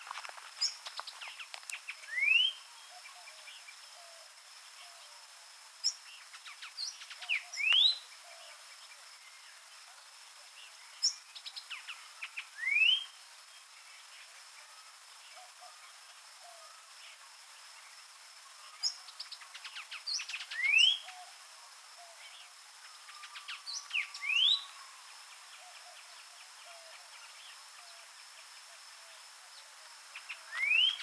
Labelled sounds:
Cinnamon-bellied Saltator (Saltator grandis)
- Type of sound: song
- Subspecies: vigorsii
- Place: El Fuerte, Sinaloa, Mexico
- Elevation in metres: 130
- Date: 2019-08-18 11:00